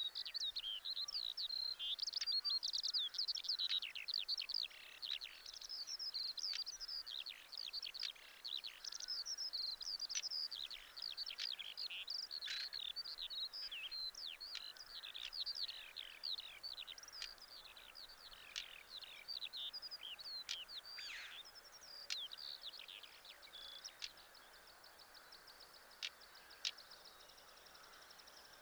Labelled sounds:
Eurasian Skylark (Alauda arvensis)
- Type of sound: song